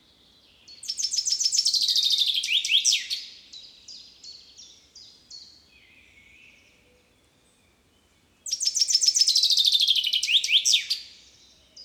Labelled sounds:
Common Chaffinch (Fringilla coelebs)
- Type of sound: song